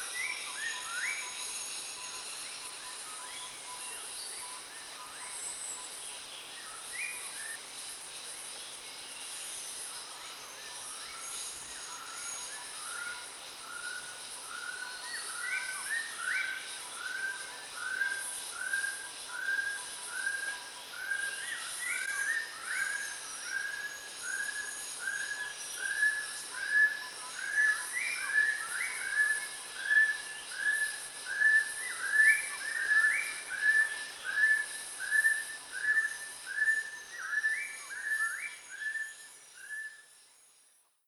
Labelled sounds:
Malayan Partridge (Arborophila campbelli)
- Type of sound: song